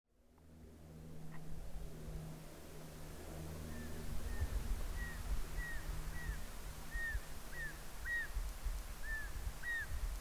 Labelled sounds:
Short-toed Snake Eagle (Circaetus gallicus)
- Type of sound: call
- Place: Maccagno con Pino e Veddasca (near Gambarogno), Provincia di Varese, Lombardia, Italy
- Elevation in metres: 1600
- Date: 2016-05-05 16:30
- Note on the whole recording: 3 birds together, apparently a pair and a single bird